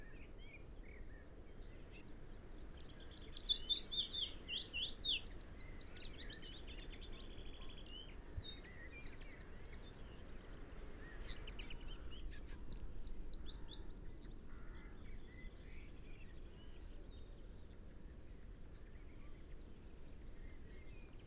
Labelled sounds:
Willow Warbler (Phylloscopus trochilus)
- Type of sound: song
- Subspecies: trochilus
- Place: Ryedale District (near Helperthorpe), North Yorkshire, England, United Kingdom
- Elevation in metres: 80
- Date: 2020-04-18 06:22